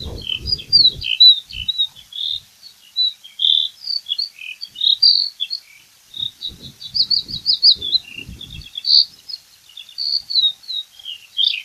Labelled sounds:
Eurasian Skylark (Alauda arvensis)
- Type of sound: song